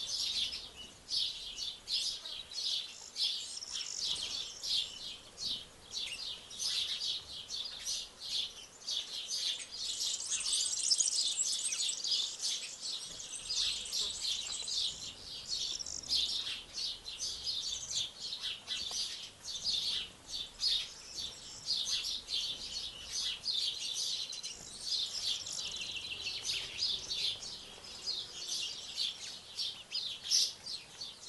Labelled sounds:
House Sparrow (Passer domesticus)